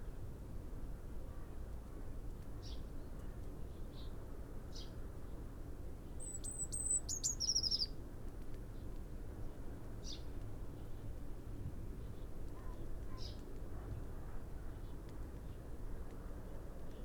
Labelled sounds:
Eurasian Blue Tit (Cyanistes caeruleus)
- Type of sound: call